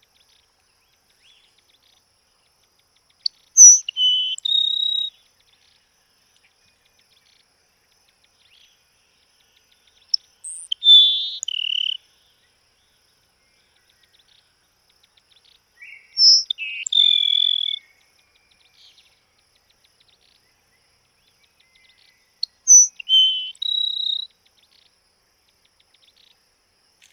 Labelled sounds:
Grassland Sparrow (Ammodramus humeralis)
- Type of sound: song